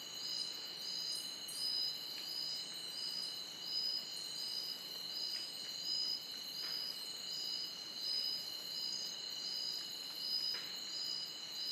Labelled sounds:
Orange-footed Scrubfowl (Megapodius reinwardt)
- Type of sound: song